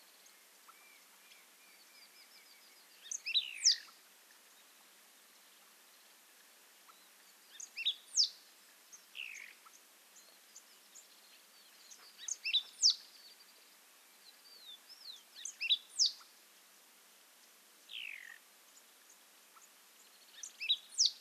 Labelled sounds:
Pampa Finch (Embernagra platensis)
- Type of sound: song